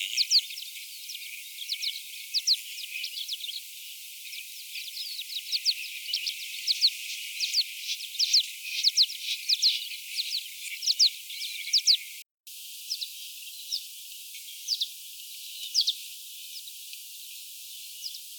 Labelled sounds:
Fischer's Sparrow-Lark (Eremopterix leucopareia)
- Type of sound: call
- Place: Ngorongoro, Arusha Region, Tanzania
- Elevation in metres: 1700
- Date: 2018-06-10 11:30
- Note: ID certainty 90%. On the trail, not far from the lake. PS : several Eremopterix leucopareia were observed all along the track near the lake